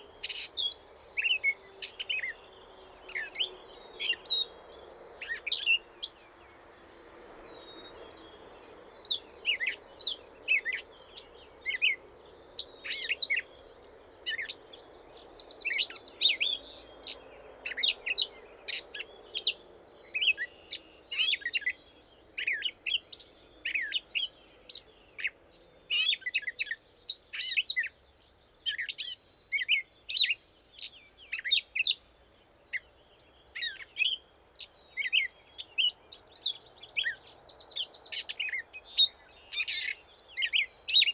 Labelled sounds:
Grey Catbird (Dumetella carolinensis)
- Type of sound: song